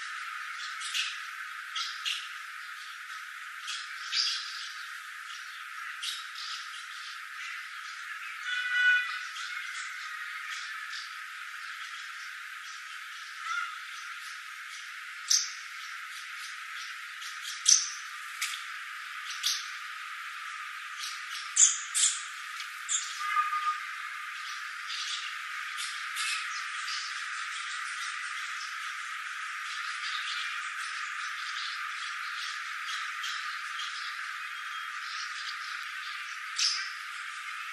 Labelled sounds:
Common House Martin (Delichon urbicum)